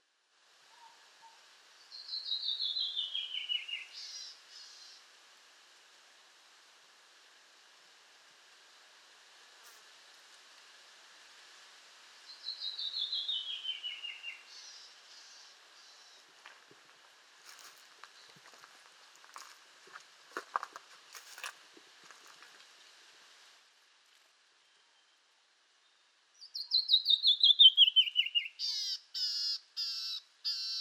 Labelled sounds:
Canyon Wren (Catherpes mexicanus)
- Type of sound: song